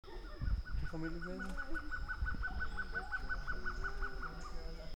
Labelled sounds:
Gartered Trogon (Trogon caligatus)
- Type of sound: song
- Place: Reserva El Copal, Costa Rica
- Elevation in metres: 1050
- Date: 2010-02-19